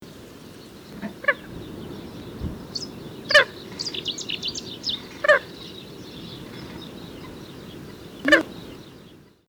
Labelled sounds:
Red-knobbed Coot (Fulica cristata)
- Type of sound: call
- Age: adult
- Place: Parc Natural El Fondo d'Elx-Crevillent, Spain
- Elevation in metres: 0
- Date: 2022-03-22 06:00
- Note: Short call/burst on breeding ground